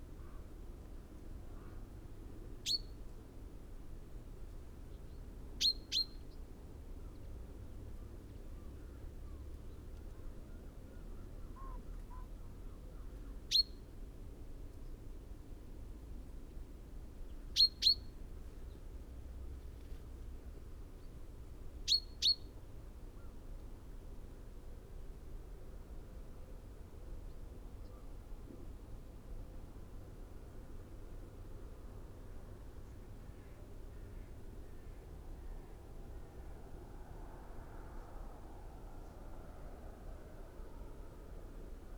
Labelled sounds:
Common Chaffinch (Fringilla coelebs)
- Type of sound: call
- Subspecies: coelebs
- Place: Ryedale District (near Helperthorpe), North Yorkshire, England, United Kingdom
- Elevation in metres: 80
- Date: 2022-01-18 08:06